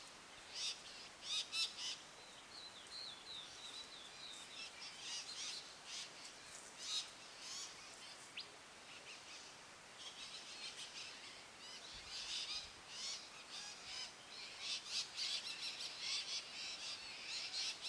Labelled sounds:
Blue-winged Parakeet (Psittacula columboides)
- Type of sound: call
- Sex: female, male
- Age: adult, juvenile
- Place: Yevakapadi, Kodagu, Karnataka, India
- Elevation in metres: 1100
- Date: 2019-12-28 17:56
- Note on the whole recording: Mixed foraging group of Malabar Parakeet, Malabar Barbet and Fairy Blue bird